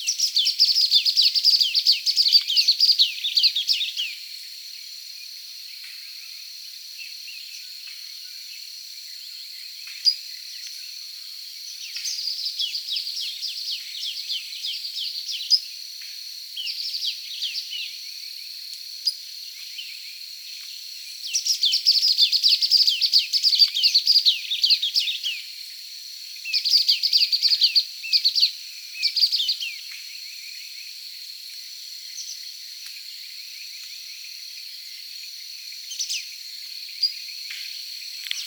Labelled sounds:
African Blue Flycatcher (Elminia longicauda)
- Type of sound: song